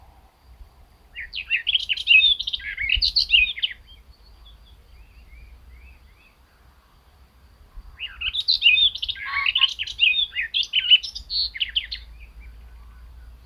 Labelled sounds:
Barred Warbler (Curruca nisoria)
- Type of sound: song
- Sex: male
- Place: Prnjavor, Općina Oprisavci, Brodsko-posavska županija, Croatia
- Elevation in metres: 80
- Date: 2022-05-15 17:30
- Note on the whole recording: singing from bushes